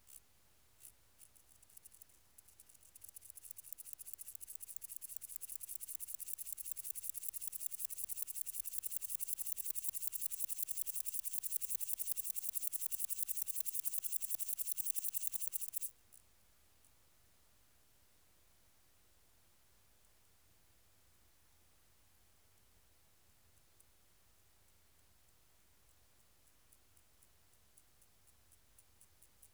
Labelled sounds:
Chorthippus apricarius
- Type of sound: courtship song